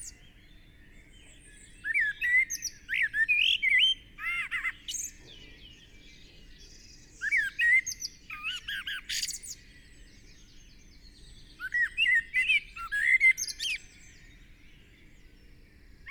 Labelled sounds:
Common Blackbird (Turdus merula)
- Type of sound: song